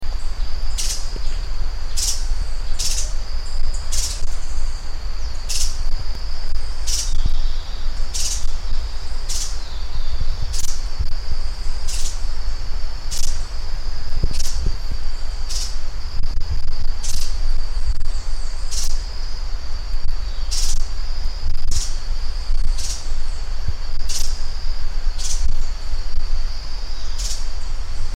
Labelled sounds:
Sharp-tailed Streamcreeper (Lochmias nematura)
- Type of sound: song?
- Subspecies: sororius
- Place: Wildsumaco, 5km NW Guagua Sumaco, Napo, Ecuador
- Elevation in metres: 1200
- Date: 2008-05-24 9:00